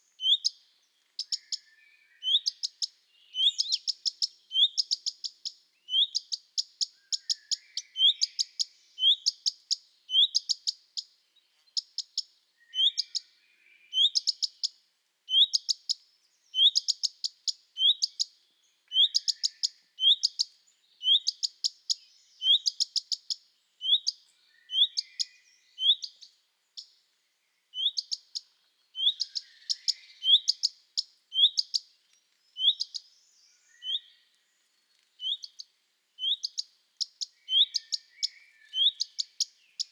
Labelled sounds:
Common Redstart (Phoenicurus phoenicurus)
- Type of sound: alarm call, call
- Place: Forêt Domaniale des Trois Pignons (near Arbonne-la-Forêt), Seine-et-Marne, Île-de-France, France
- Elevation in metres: 70
- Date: 2019-06-01 06:00